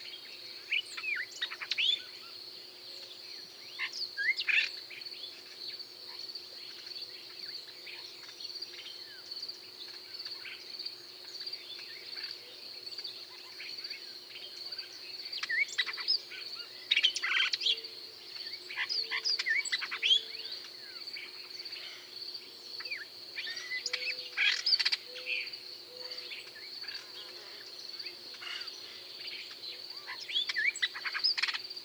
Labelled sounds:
Hooded Oriole (Icterus cucullatus)
- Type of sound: dawn song